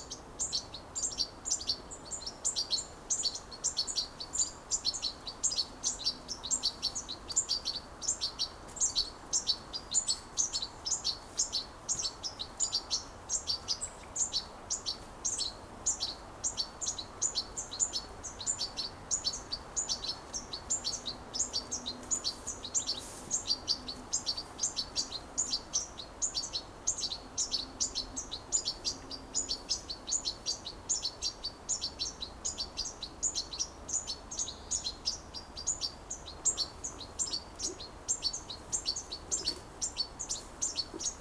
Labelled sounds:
European Goldfinch (Carduelis carduelis)